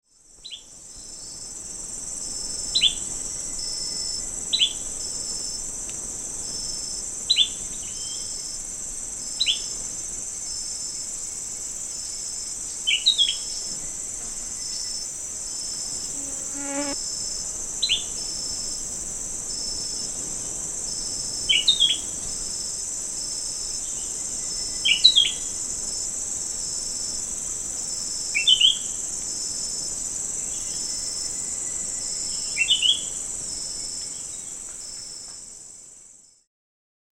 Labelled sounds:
Spectacled Bulbul (Ixodia erythropthalmos)
- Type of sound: call
- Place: SAFE project, Sabah, Borneo, Malaysia
- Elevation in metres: 400